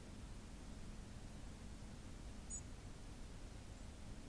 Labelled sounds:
European Robin (Erithacus rubecula)
- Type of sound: flight call
- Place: Culemborg, Culemborg, Gelderland, Netherlands
- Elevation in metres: 0
- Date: 2018-09-29 03:36